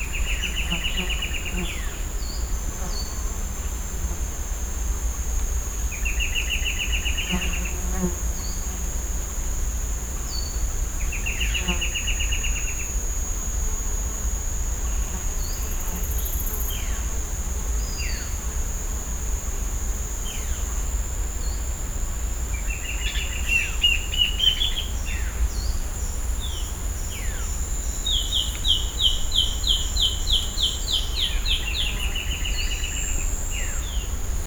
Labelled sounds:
Bare-crowned Antbird (Gymnocichla nudiceps)
- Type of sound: song